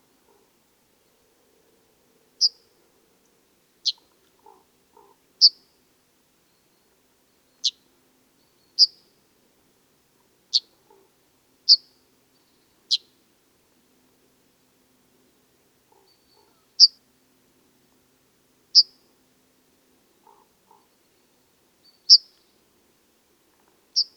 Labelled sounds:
Yellowhammer (Emberiza citrinella)
- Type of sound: call